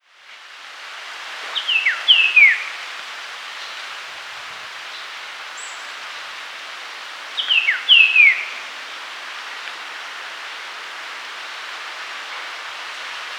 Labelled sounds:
Common Iora (Aegithina tiphia)
- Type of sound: song
- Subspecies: aequanimis
- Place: ZigZag Road, near Puerto Princesa, Palawan, MIMAROPA, Philippines
- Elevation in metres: 90
- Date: 2024-03-21 10:12